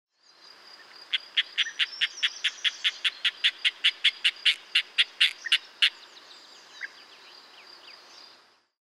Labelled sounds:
Iberian Tree Frog (Hyla molleri)
- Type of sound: call
- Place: Santa Maria do Castelo (near Alcácer do Sal), Alcácer do Sal, Setúbal, Portugal
- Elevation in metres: 10
- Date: 2018-05-03 10:30